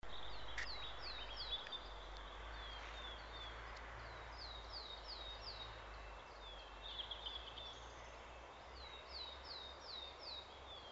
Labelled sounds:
Willow Tit (Poecile montanus)
- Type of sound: call, song
- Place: Russian Federation Urzhumka, Zvenigovsky District, Mari El Republic, Russian Federation
- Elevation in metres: 60
- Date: 2013-05-09 10:00